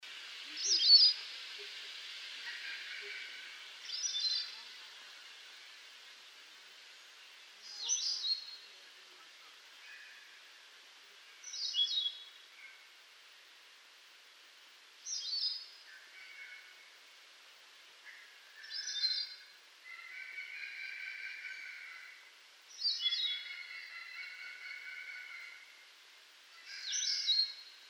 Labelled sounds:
Russet Nightingale-Thrush (Catharus occidentalis)
- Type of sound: song
- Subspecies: olivascens
- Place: Cerro Cinco Millas, near Madera, Chihuahua, Mexico
- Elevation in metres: 2600
- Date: 2013-08-10 11:33
- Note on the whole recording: 1st recording of this individual (No 1) of three